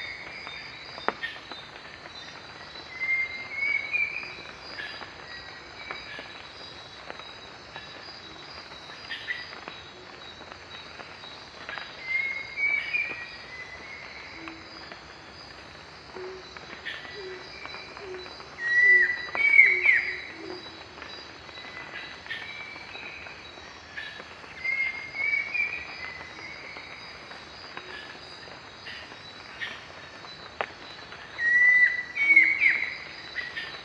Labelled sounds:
Hook-billed Kingfisher (Melidora macrorrhina)
- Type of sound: song